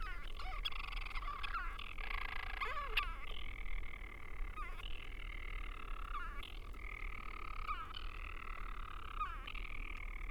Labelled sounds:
European Storm Petrel (Hydrobates pelagicus)
- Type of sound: song